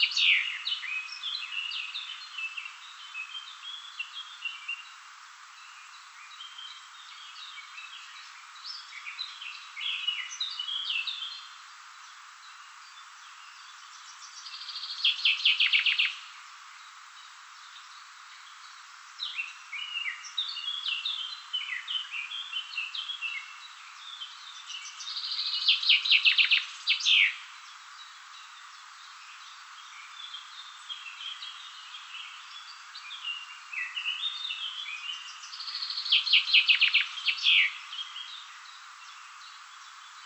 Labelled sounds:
Common Chaffinch (Fringilla coelebs)
- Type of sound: song